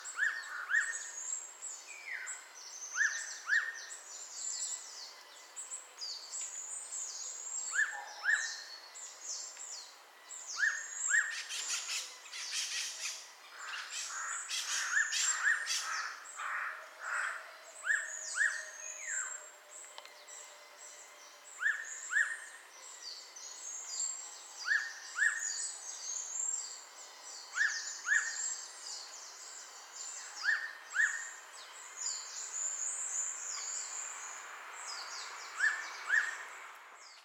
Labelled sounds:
Hooded Pitta (Pitta sordida)
- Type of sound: song
- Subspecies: sordida
- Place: La Mesa Eco Park, Quezon City, Metro Manila, Philippines
- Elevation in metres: 70
- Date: 2023-07-02 11:30